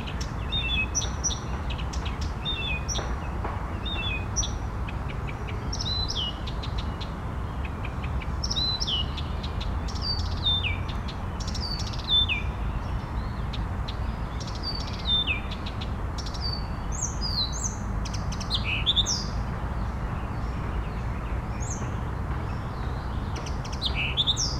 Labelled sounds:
Blyth's Reed Warbler (Acrocephalus dumetorum)
- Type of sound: song